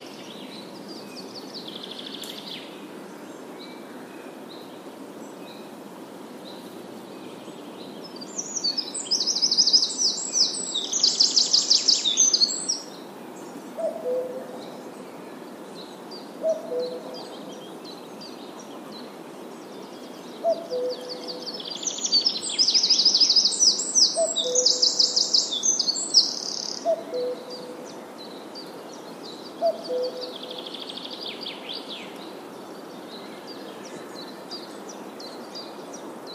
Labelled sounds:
Common Cuckoo (Cuculus canorus)
- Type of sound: song
- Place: Siebentischwald, Augsburg, Bavarian Swabia, Bavaria, Germany
- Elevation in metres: 500
- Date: 2014-05-21 08:00